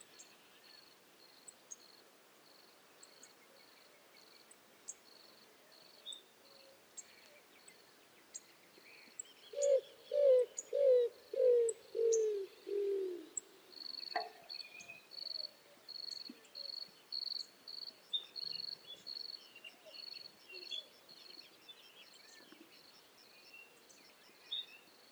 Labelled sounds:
Greater Roadrunner (Geococcyx californianus)
- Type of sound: song